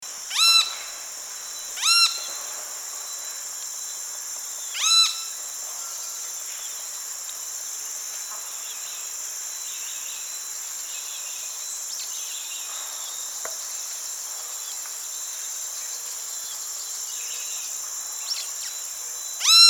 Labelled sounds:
Great Kiskadee (Pitangus sulphuratus)
- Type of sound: call
- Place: south of Santa María Jacatepec, Oaxaca, Mexico
- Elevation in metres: 80
- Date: 2015-04-01 10:11